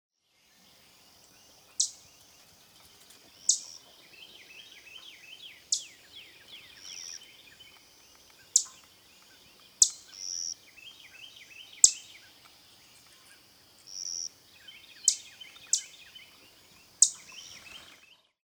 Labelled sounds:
Northern Parula (Setophaga americana)
- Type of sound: call
- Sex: male
- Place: Peacocks Pocket Road, Merritt Island National Wildlife Refuge, Florida, United States
- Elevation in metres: 0
- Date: 2014-06-05 06:25